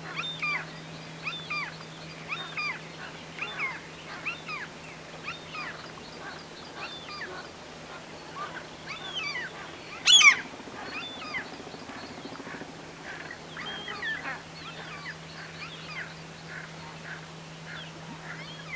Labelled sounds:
Common Gull (Larus canus)